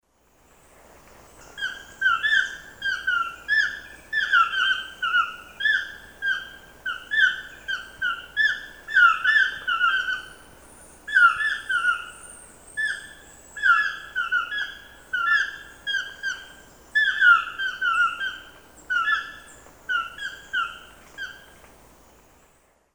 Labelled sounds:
Yellow-throated Toucan (Ramphastos ambiguus)
- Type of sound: song
- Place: Napo: Volcán Sumaco, Ecuador
- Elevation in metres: 1700